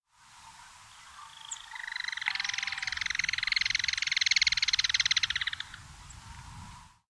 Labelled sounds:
Buff-breasted Earthcreeper (Upucerthia validirostris)
- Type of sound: song
- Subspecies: jelskii
- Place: Junin Lake, Junín, Peru
- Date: 2008-08-01 09:00
- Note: ID certainty 100%. (Archiv. tape 535 side A track 74 seq. A)